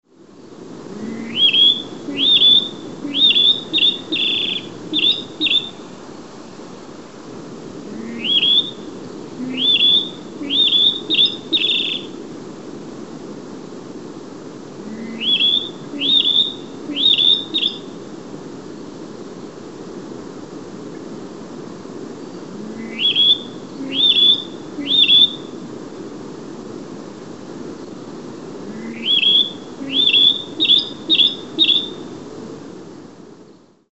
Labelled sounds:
Plumbeous Rail (Pardirallus sanguinolentus)
- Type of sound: song
- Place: PN Lago Puelo, Chubut, Argentina